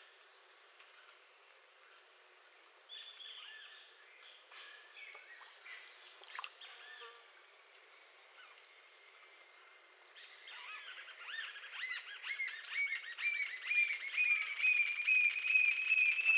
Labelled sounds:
Green-tailed Jacamar (Galbula galbula)
- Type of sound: song